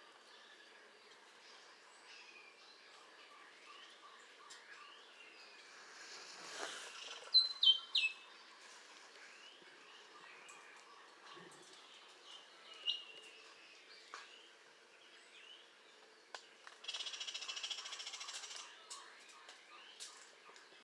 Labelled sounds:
Streak-backed Oriole (Icterus pustulatus)